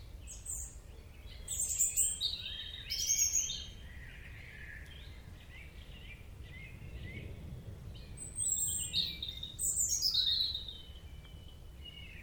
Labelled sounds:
European Robin (Erithacus rubecula)
- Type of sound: song